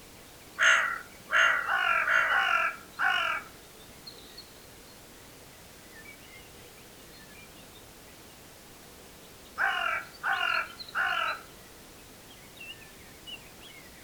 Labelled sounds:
Carrion Crow (Corvus corone)
- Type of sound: call